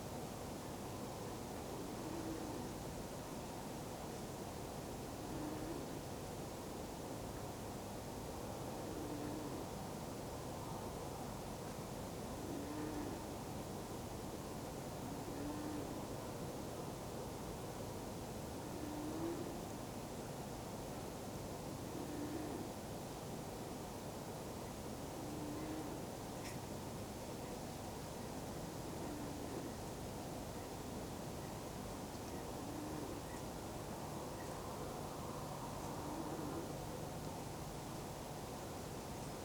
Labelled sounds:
Long-eared Owl (Asio otus)
- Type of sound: call, nocturnal flight call
- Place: Wijk bij Duurstede, Utrecht, Netherlands
- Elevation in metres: 4
- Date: 2021-01-31 00:59